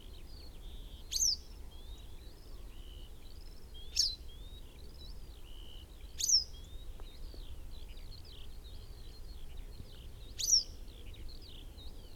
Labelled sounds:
Western Yellow Wagtail (Motacilla flava)